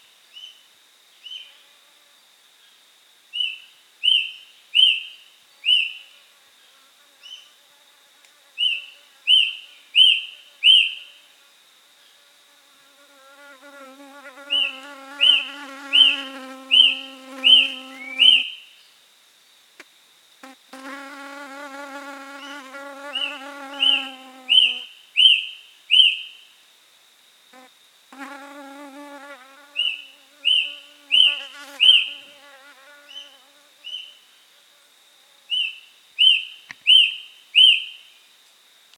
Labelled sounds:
Rusty-breasted Cuckoo (Cacomantis sepulcralis)
- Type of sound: song